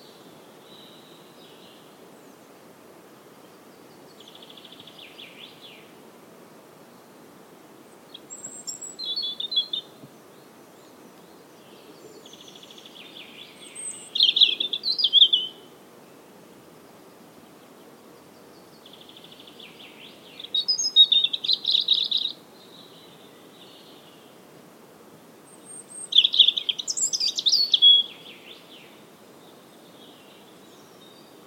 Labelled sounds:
European Robin (Erithacus rubecula)
- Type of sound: song